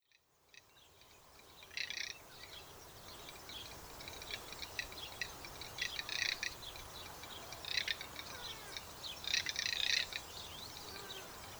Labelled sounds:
Garganey (Spatula querquedula)
- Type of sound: call
- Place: Sentina Natural Regional Reserve, San Benedetto del Tronto, AP, Italy
- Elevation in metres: 0
- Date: 2018-03-15 14:00
- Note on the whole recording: SNR 35dB (ISO/ITU) Five males and one female in shallow water